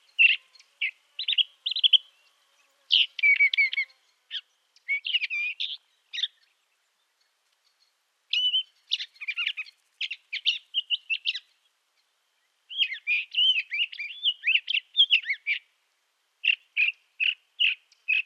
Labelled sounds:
Crissal Thrasher (Toxostoma crissale)
- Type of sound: song